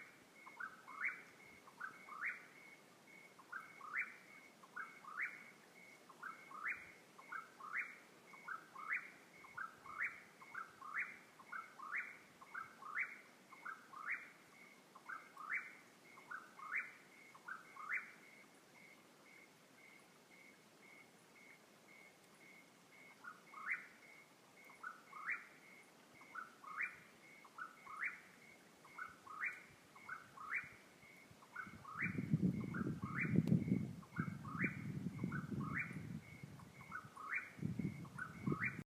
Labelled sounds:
Mexican Whip-poor-will (Antrostomus arizonae)
- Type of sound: song